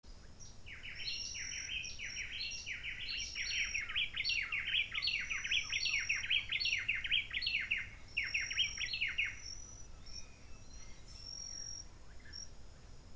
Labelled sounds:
Buff-breasted Wren (Cantorchilus leucotis)
- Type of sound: song
- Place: La Candelaria, vereda El Guira (Tauramena, Casanare), Colombia
- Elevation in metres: 190
- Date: 2015-05-05 06:09